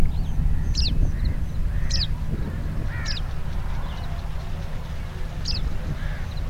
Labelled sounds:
Tawny Pipit (Anthus campestris)
- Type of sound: call
- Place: Dibba Al Fujairah, Fujairah, United Arab Emirates
- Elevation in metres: 20
- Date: 2017-02-01 15:30